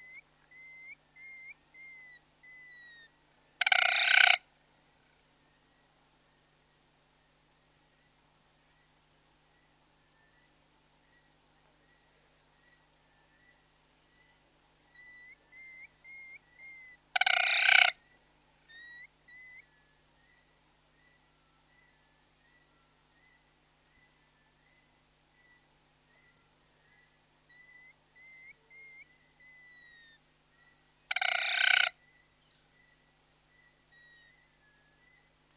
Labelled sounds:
African Broadbill (Smithornis capensis)
- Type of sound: song